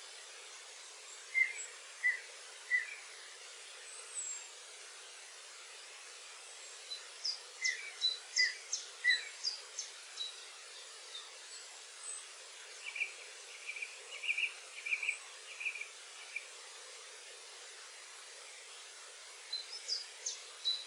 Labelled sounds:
Song Thrush (Turdus philomelos)
- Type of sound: song